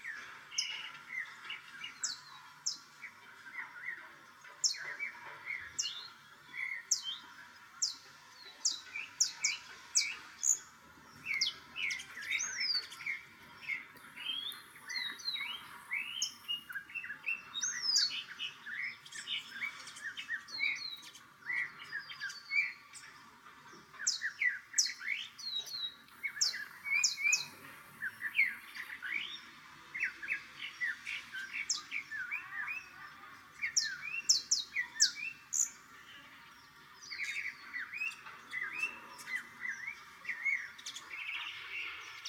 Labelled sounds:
Tropical Mockingbird (Mimus gilvus)
- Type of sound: song